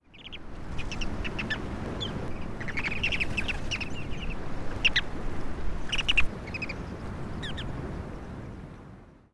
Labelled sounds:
Ruddy Turnstone (Arenaria interpres)
- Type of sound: call
- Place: Île de Sein, Finistere, Brittany, France
- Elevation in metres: 0
- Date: 2023-09-25 11:00